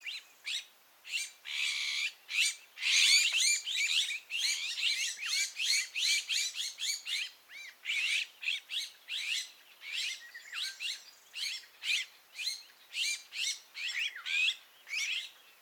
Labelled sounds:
Iberian Magpie (Cyanopica cooki)
- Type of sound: begging call, call
- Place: Valle del Guadiato (near Villaviciosa de Córdoba), Córdoba, Andalucía, Spain
- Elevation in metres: 320
- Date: 2022-05-27